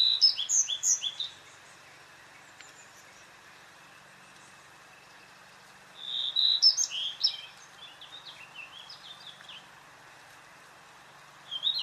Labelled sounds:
Common Redstart (Phoenicurus phoenicurus)
- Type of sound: song